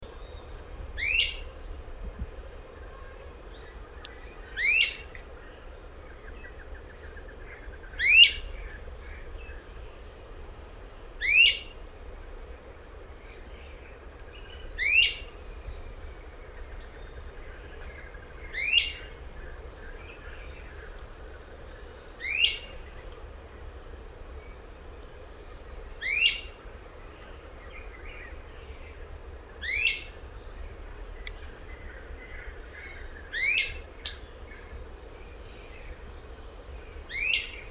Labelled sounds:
Great Crested Flycatcher (Myiarchus crinitus)
- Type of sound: call
- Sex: female
- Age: adult
- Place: Finca Los Cactos, Tocaima, Cundinamarca, Colombia
- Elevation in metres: 380
- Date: 2022-04-24 07:44
- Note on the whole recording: Semi-open orchard area fringed with high trees